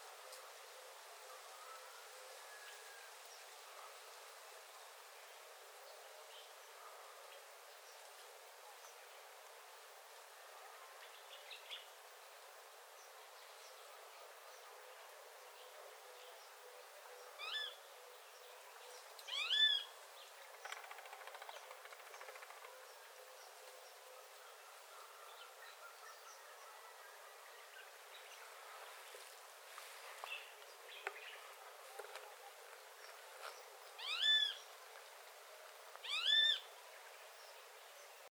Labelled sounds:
Little Green Woodpecker (Campethera maculosa)
- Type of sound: call